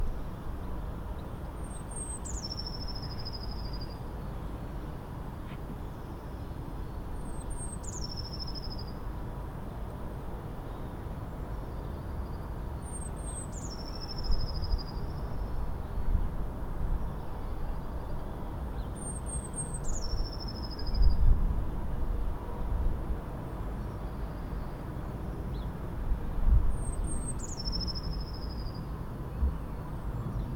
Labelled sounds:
Eurasian Blue Tit (Cyanistes caeruleus)
- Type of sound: song
- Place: Arnhem, Arnhem, Gelderland, Netherlands
- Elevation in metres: 10
- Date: 2015-09-16 06:30